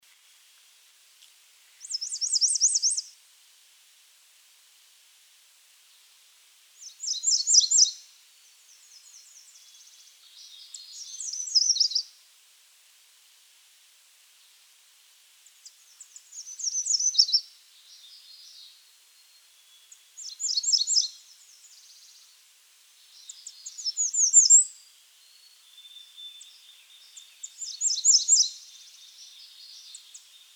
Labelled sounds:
American Redstart (Setophaga ruticilla)
- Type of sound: song
- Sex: male
- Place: Les Éboulements, Charlevoix, Québec, Canada
- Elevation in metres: 280
- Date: 2014-06-07 11:16
- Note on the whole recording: First year male sitting at the top of a tree. Habitat: mature mixed forest